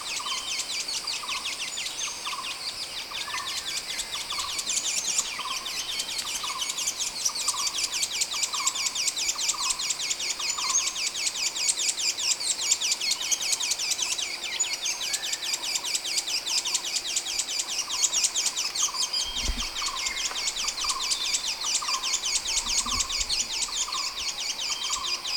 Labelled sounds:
Blue-winged Minla (Actinodura cyanouroptera)
- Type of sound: begging call
- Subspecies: sordidior
- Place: Hulu Selangor District (near Kuala Kubu Bharu), Selangor, Malaysia
- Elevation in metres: 1100
- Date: 2019-08-04 10:00
- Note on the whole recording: non-modified recording of begging calls from juveniles in canopy - long sequence (1 min 19s) ; single calls from adult apparent at 27s and 1m9s